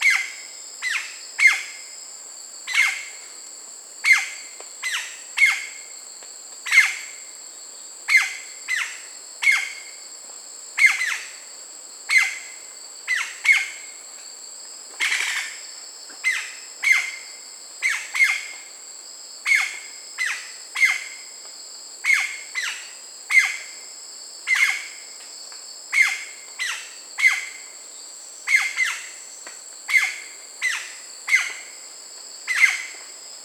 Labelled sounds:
White-bellied Woodpecker (Dryocopus javensis)
- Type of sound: call